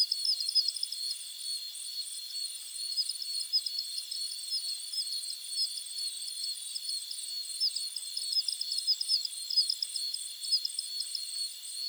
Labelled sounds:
Standard-winged Nightjar (Caprimulgus longipennis)